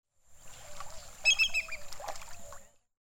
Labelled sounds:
Greater Yellowlegs (Tringa melanoleuca)
- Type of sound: song
- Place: La Paz, El Salvador
- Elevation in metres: 10
- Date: 2017-01-07 16:00